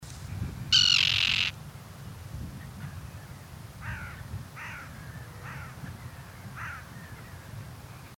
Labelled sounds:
Arctic Tern (Sterna paradisaea)
- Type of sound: call
- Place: Finland Oulu, Finland
- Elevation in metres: 0
- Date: 1982-06-27